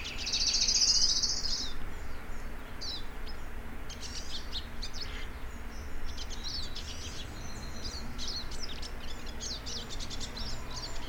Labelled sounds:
Pine Siskin (Spinus pinus)
- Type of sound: song